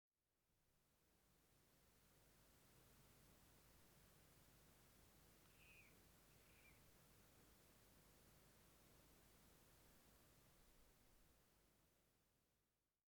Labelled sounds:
Water Rail (Rallus aquaticus)
- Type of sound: nocturnal flight call
- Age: adult
- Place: Rùm, Highland Council, Scotland, United Kingdom
- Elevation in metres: 10
- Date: 2022-04-20 23:11